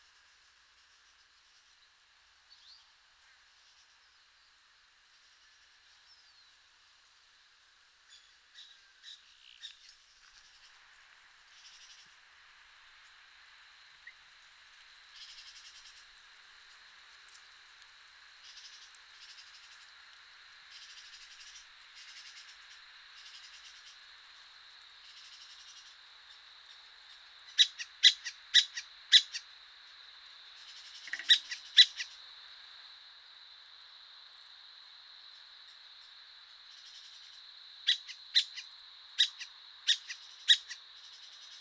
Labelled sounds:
Golden-cheeked Woodpecker (Melanerpes chrysogenys)